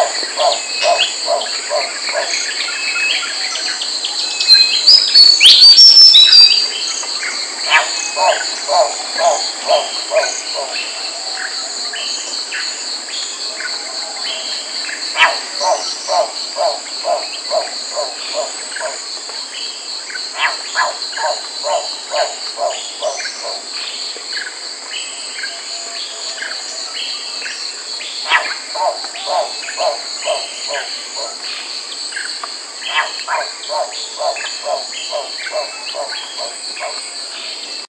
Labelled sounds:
Red-bearded Bee-eater (Nyctyornis amictus)
- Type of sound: song